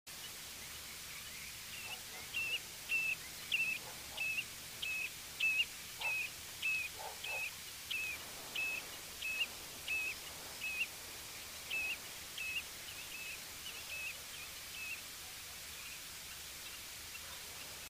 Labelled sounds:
Common Ringed Plover (Charadrius hiaticula)
- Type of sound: flight call
- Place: salinas de bonanza, sanlúcar de barrameda, cádiz, andalucía, Spain
- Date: 2016-08-07